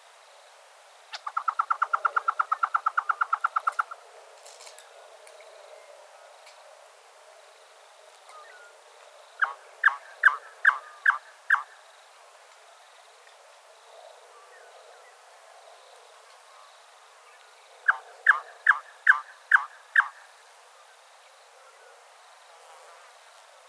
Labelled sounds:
White-eared Honeyeater (Nesoptilotis leucotis)
- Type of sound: song